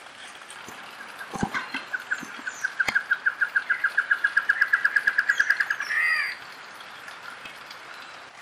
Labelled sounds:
Great Antshrike (Taraba major)
- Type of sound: song
- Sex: male
- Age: adult
- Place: Caldas Novas-Goiás: Pousada Jardim das Primaveras, Brazil
- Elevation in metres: 700
- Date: 2022-08-26 8:59